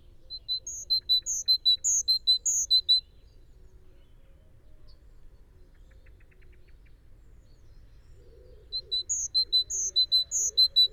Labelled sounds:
Great Tit (Parus major)
- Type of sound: call